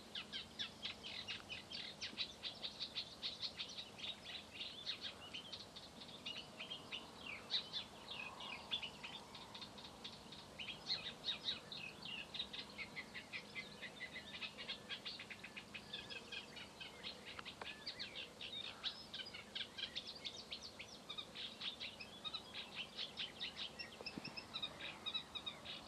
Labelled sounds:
Eurasian Reed Warbler (Acrocephalus scirpaceus)
- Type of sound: song